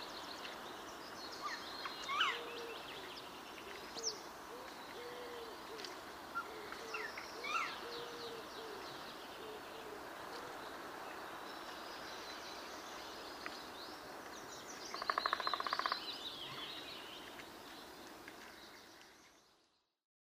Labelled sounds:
Black Woodpecker (Dryocopus martius)
- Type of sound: call